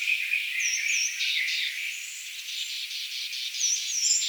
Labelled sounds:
White-bellied Tit (Melaniparus albiventris)
- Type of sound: call
- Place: Mount Kenya Forest (near Kimunye), Mount Kenya Forest, Kirinyaga County, Kenya
- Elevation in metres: 1900
- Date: 2022-04-16 07:30